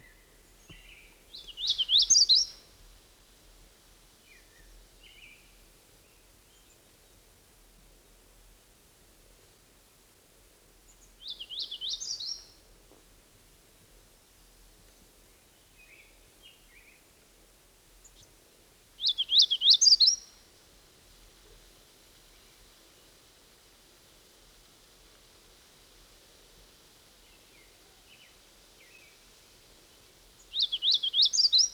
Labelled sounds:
Magnolia Warbler (Setophaga magnolia)
- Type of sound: song
- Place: Moberly Lake Provincial Park, near Chetwynd, British Columbia, Canada
- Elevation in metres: 700
- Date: 1986-07-06 08:00